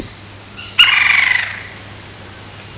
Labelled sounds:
Lineated Woodpecker (Dryocopus lineatus)
- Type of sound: song
- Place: Cocha Cashu Biological Station, Manu National Park, Peru
- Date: 2001-08-17
- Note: song 2; only one recorded. Habitat: Evergreen lowland forest, Flood plain forest. Ref: CC3A96